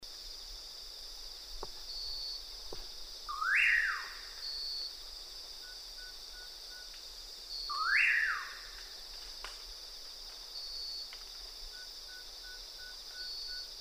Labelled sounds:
Pauraque (Nyctidromus albicollis)
- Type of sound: call, song
- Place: Chan Chich lodge, Belize
- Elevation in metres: 140
- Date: 2019-03-06 05:30